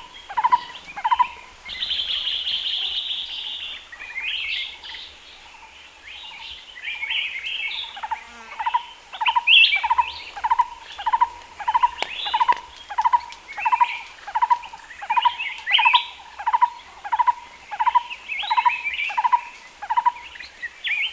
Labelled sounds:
Green-eared Barbet (Psilopogon faiostrictus)
- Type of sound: song